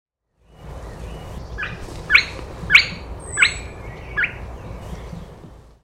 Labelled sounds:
Spotted Crake (Porzana porzana)
- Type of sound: song
- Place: Oasi del Bassone (near Como), Provincia di Como, Lombardia, Italy
- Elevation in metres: 280
- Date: 2019-04-06 09:28
- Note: Individual in migration